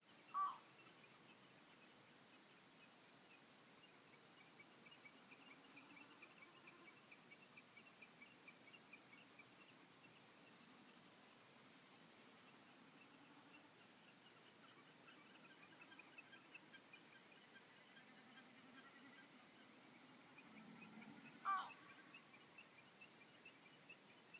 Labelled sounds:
Eurasian Bittern (Botaurus stellaris)
- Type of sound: flight call
- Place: Lawki Swamp, Biebrza NP, Gm. Trzcianne, moniecki, podlaskie, Poland
- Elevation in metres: 100
- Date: 2020-06-24 23:10
- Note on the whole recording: swamp, automatic recorder, 4 calls: 0:00, 0:21, 0:42 (best), 1:02 ; break between 9 calls (sek): 18, 17, 16, 21, 21, 20, 23, 25